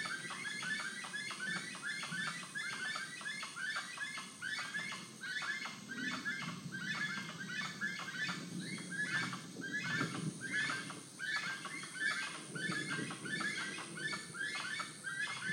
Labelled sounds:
Grey-headed Chachalaca (Ortalis cinereiceps)
- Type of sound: alarm call